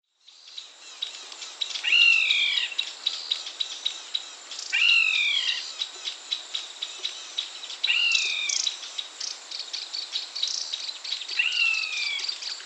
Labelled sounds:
Black-headed Oriole (Oriolus larvatus)
- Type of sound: call
- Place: Manyeleti Game Reserve, South Africa
- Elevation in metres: 360
- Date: 2023-08-30 17:00